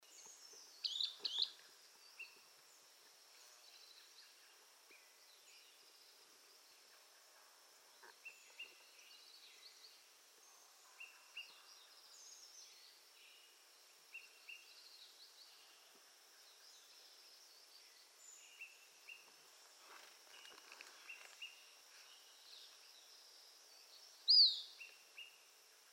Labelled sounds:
Northern Tufted Flycatcher (Mitrephanes phaeocercus)
- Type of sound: call
- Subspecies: tenuirostris
- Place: Mesa El Campanero, Yécora, Sonora, Mexico
- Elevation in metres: 2100
- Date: 2018-07-28 06:17